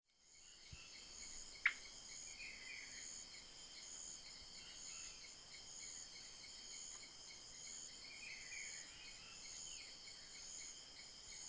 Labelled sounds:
Rusty-fronted Tody-Flycatcher (Poecilotriccus latirostris)
- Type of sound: call
- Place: Borba, Amazonas, Brazil
- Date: 2009-07-17